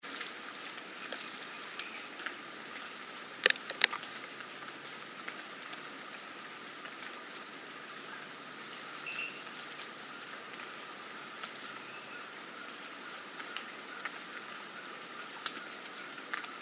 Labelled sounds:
Cinnamon Flycatcher (Pyrrhomyias cinnamomeus)
- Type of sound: song
- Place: Reserva Tapichalaca, Valladolid, Zamora-Chinchipe, Ecuador
- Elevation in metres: 2500
- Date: 2014-12-18 08:30